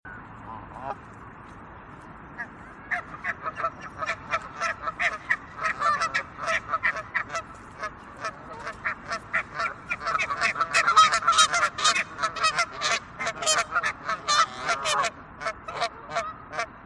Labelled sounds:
Canada Goose (Branta canadensis)
- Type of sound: call
- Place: Neckarwiese, Heidelberg, Baden-Württemberg, Germany
- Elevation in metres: 110
- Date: 2019-02-21 15:19